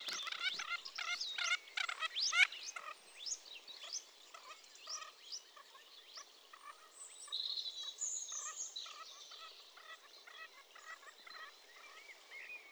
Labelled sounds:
Mandarin Duck (Aix galericulata)
- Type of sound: flight call
- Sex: female, male
- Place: F44 - LA-CHAPELLE-SUR-ERDRE, center, France
- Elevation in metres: 30
- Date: 2024-01-06 07:54